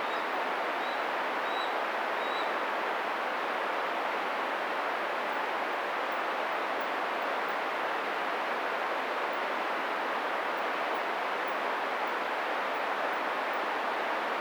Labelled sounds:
Harris's Hawk (Parabuteo unicinctus)